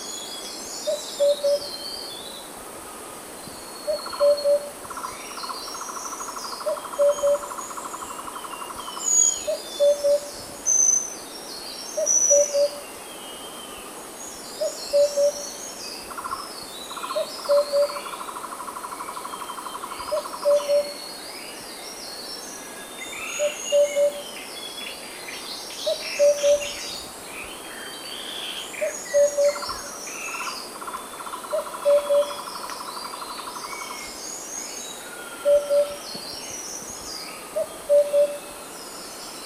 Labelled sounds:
Sunda Cuckoo (Cuculus lepidus)
- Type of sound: song